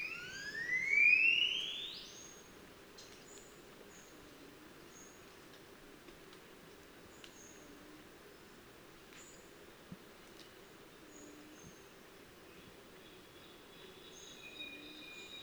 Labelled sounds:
Highland Guan (Penelopina nigra)